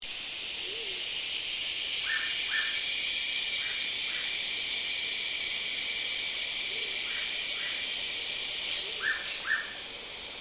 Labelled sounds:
Hooded Pitta (Pitta sordida)
- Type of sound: song
- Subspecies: sordida
- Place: Siquijor; Bandila, Philippines
- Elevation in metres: 500
- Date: 2010-05-10